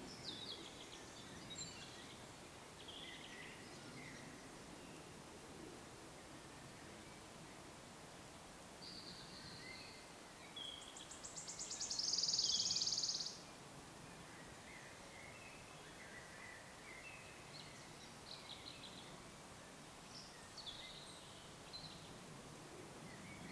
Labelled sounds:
Wood Warbler (Phylloscopus sibilatrix)
- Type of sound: song